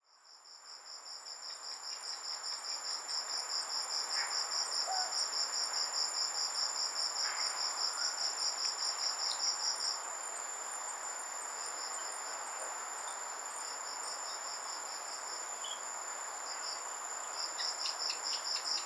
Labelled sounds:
Sunda Scops Owl (Otus lempiji)
- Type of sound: call
- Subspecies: lempiji
- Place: Ang Mo Kio Town West Park, Singapore
- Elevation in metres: 50
- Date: 2021-11-06 19:30